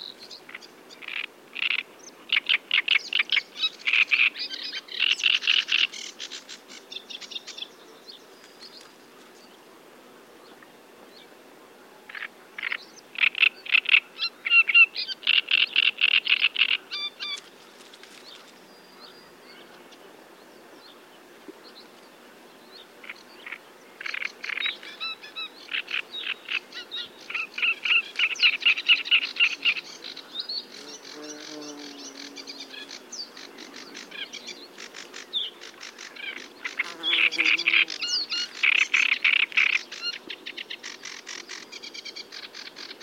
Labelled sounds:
Great Reed Warbler (Acrocephalus arundinaceus)
- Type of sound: song